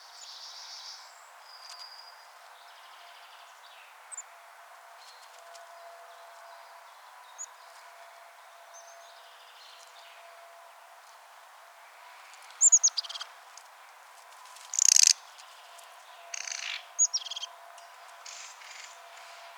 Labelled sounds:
Mistle Thrush (Turdus viscivorus)